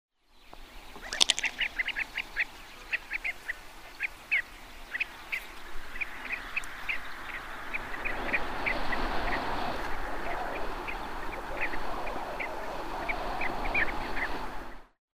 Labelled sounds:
Chestnut-bellied Sandgrouse (Pterocles exustus)
- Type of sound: flight call
- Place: Dhofar Governorate, Oman
- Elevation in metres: 260
- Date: 2023-01-23 14:00